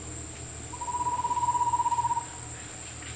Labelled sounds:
Grey-hooded Babbler (Cyanoderma bicolor)
- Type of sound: call, song
- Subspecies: bicolor
- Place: Menanggol tributary, Lower Kinabatangan River, Sabah, Borneo, Malaysia
- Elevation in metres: 10
- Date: 2013-08-21 08:00